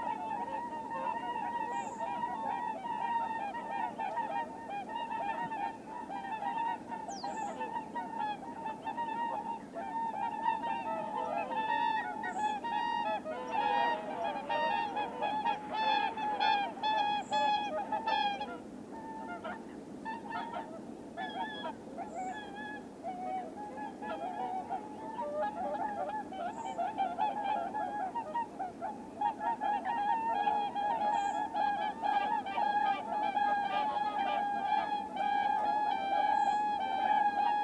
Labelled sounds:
Whooper Swan (Cygnus cygnus)